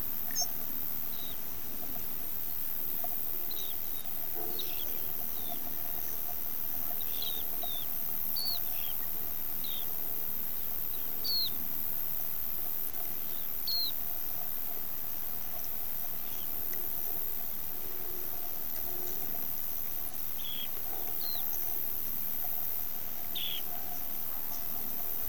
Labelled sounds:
Dunlin (Calidris alpina)
- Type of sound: call, flight call
- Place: Tacumshin Lake (East End), County Wexford, Ireland
- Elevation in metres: 0
- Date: 2023-09-08 01:00